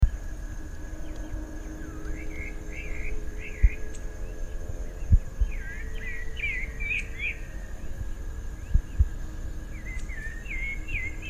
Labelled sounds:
Pale-breasted Thrush (Turdus leucomelas)
- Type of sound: song
- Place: Morro de Calzada, San Martin, Peru
- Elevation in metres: 1000
- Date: 2006-09-27 19:00
- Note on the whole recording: 99% certain, bird not seen after dark